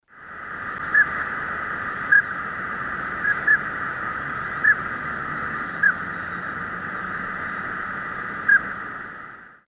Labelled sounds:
Yellow-billed Pintail (Anas georgica)
- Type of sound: flight call
- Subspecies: spinicauda
- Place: Napo: Laguna Papallacta, Ecuador
- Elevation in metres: 3350